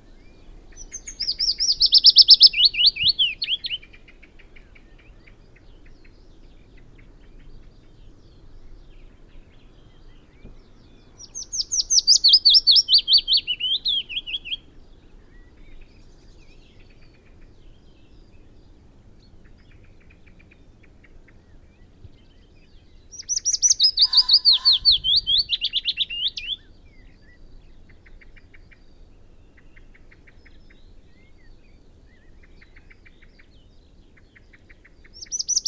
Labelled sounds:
Willow Warbler (Phylloscopus trochilus)
- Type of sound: song